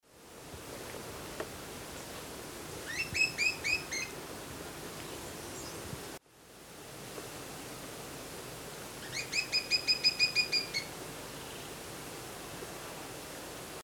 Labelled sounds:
Sulphur-bellied Tyrannulet (Mecocerculus minor)
- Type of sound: call
- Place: Zamora-Chinchipe: Quebrada Honda, Ecuador
- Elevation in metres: 2300
- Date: 2004-10-22 12:00